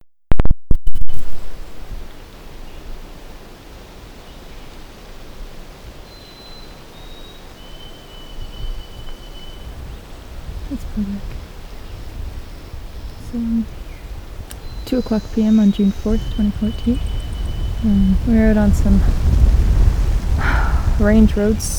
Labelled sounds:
White-throated Sparrow (Zonotrichia albicollis)
- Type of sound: song
- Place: Vegreville, Canada
- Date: 2016-06-04 14:00
- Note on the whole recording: Song type: Ascending. Stroph Type: Doublet